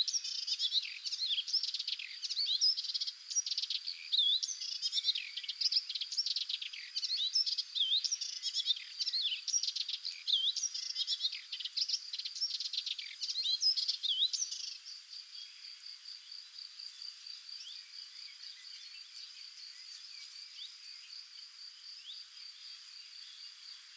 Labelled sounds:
Melodious Warbler (Hippolais polyglotta)
- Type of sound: song